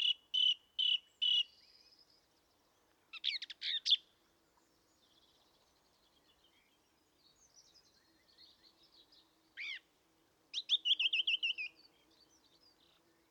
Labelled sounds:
Song Thrush (Turdus philomelos)
- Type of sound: song